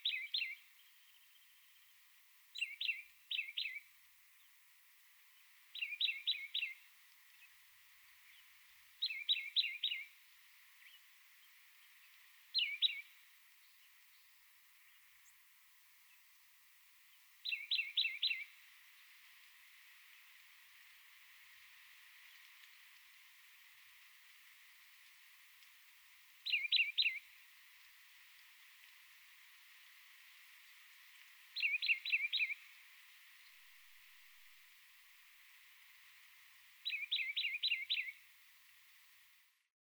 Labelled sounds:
Oak Titmouse (Baeolophus inornatus)
- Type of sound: song